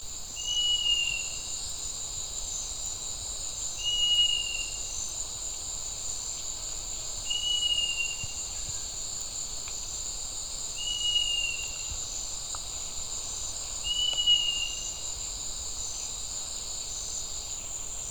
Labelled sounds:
Collared Gnatwren (Microbates collaris)
- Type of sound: song
- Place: Iracema falls, Presidente Figueiredo, Amazonas, Brazil
- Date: 2006-07-25 16:00
- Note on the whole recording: ID certainty 100%. (Archiv. tape 394 side A track 26 seq. A)